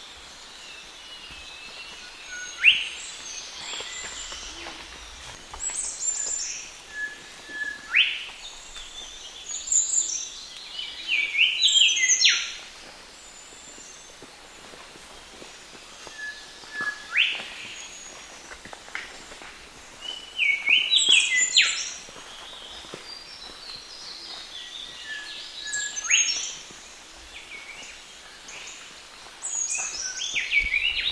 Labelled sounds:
Sulphur-vented Whistler (Pachycephala sulfuriventer)
- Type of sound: song